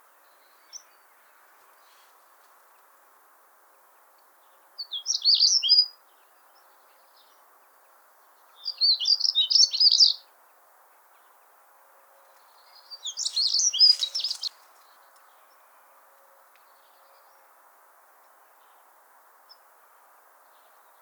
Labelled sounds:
European Stonechat (Saxicola rubicola)